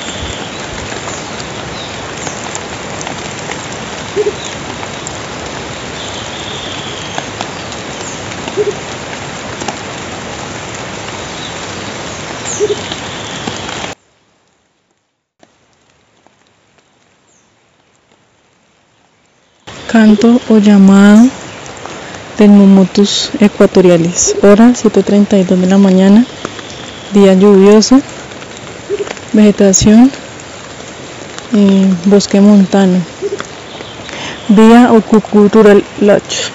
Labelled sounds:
Andean Motmot (Momotus aequatorialis)
- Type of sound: song